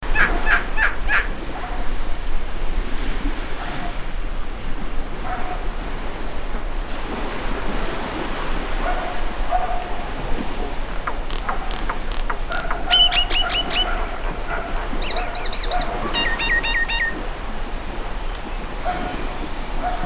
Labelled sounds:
Common Myna (Acridotheres tristis)
- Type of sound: song
- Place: Antsiranana Urban, Antsiranana Province, Madagascar
- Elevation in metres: 3
- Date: 2020-08-24 09:30